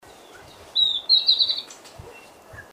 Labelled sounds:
Golden-faced Tyrannulet (Zimmerius chrysops)
- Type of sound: song
- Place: Finca Agroturistica Dulima, LLanitos, Ibague, Tolima, Colombia
- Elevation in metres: 1700
- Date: 2022-02-02 06:28